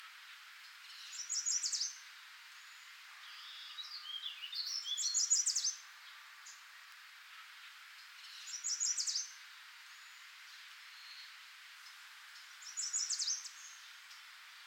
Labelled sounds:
American Redstart (Setophaga ruticilla)
- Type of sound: song
- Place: Steven's Institute Cliffs, Hoboken, Hudson County, New Jersey, United States
- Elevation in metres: 20
- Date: 2017-05-21 12:30